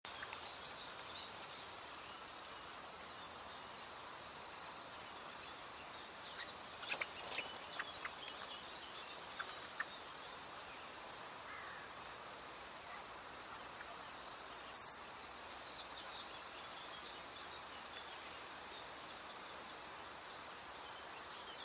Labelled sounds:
Common Blackbird (Turdus merula)
- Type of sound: call
- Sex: female, male
- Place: Genneper Parken, Eindhoven, Noord-Brabant, Netherlands
- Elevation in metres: 20
- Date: 2018-06-18 06:51